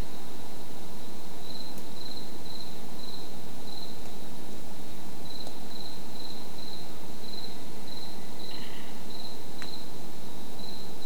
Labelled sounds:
Common Moorhen (Gallinula chloropus)
- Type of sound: nocturnal flight call